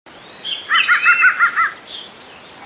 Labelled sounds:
Planalto Slaty Antshrike (Thamnophilus pelzelni)
- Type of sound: alarm call
- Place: Caldas Novas, Goiás, Trilha do paredão PESCAN, Brazil
- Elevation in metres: 750
- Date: 2017-10-28 08:55